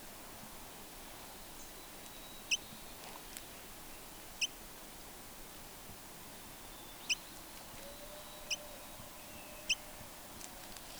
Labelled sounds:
Red Crossbill (Loxia curvirostra)
- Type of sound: call